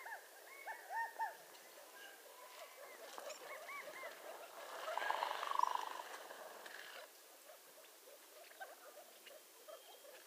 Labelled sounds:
California Quail (Callipepla californica)